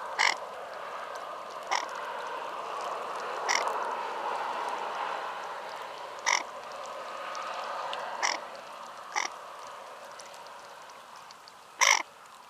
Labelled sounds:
Barrow's Goldeneye (Bucephala islandica)